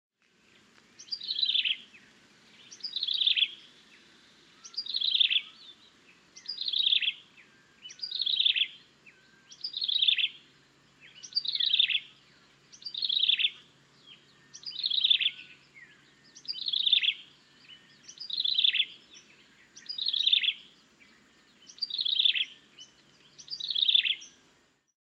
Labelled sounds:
Yellow-bellied Prinia (Prinia flaviventris)
- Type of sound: song
- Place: Kuala Selangor, Selangor, Malaysia
- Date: 2014-06-08 10:30